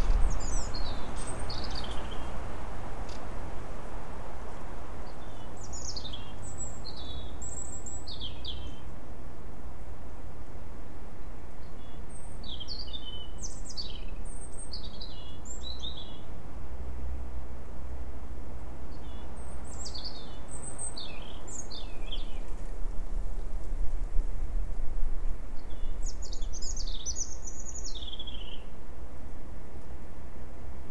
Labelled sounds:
European Robin (Erithacus rubecula)
- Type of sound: song